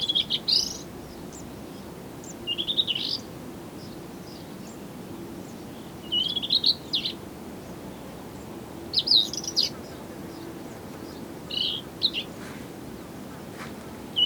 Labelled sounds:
Rufous-tailed Scrub Robin (Cercotrichas galactotes)
- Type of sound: song